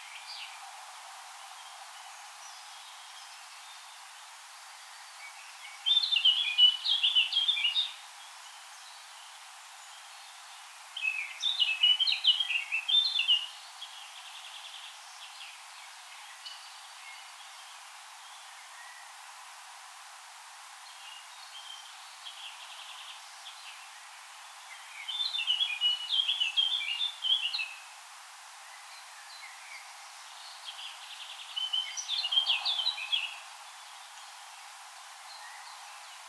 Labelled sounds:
Eurasian Blackcap (Sylvia atricapilla)
- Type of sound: song